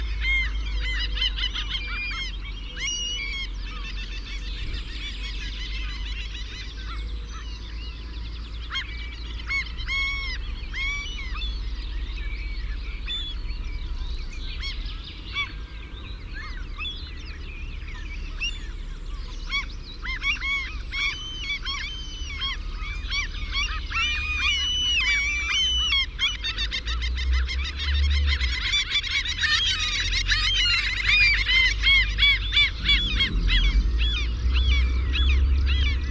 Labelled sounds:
Common Gull (Larus canus)
- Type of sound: call, flight call
- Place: Argyll and Bute, Scotland, United Kingdom
- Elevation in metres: 0
- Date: 2009-04-29
- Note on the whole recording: Mew gull soundscape ... not filtered ... fixed parabolic ... background noise ... recorded early morning ... edited from longer recording